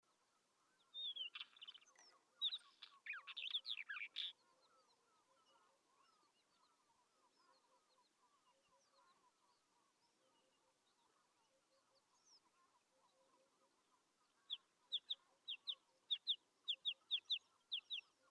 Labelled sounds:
Isabelline Wheatear (Oenanthe isabellina)
- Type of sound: song
- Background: Vega Gull (Larus vegae), Eurasian Hoopoe (Upupa epops), Horned Lark (Eremophila alpestris)
- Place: Telmen Nuur, Mongolia
- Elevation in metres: 2170
- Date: 2013-05-28 06:26